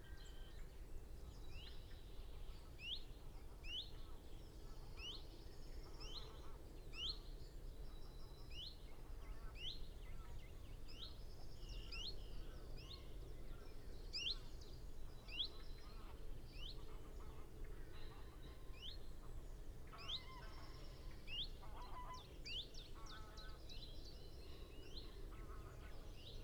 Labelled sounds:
Common Chiffchaff (Phylloscopus collybita)
- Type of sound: call